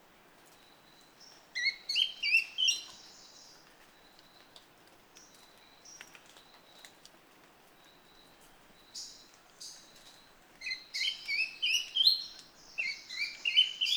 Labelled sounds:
Grey-throated Leaftosser (Sclerurus albigularis)
- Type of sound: song